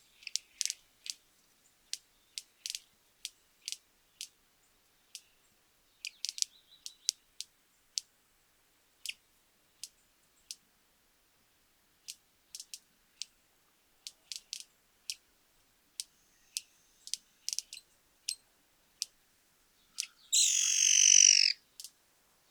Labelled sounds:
Rufous-headed Pygmy Tyrant (Pseudotriccus ruficeps)
- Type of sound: song